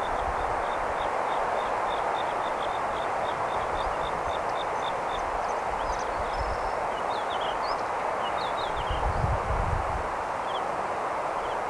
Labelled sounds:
Bluethroat (Luscinia svecica)
- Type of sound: song